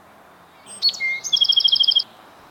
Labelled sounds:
Song Sparrow (Melospiza melodia)
- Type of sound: song
- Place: Colorado (near Hayden), Routt County, Colorado, United States
- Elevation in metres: 2000
- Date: 2017-06-02 07:38
- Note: NOTE: This is not the whole song! This is a splice from part of the song. Please refer to XC374118 for the full song, plus commentary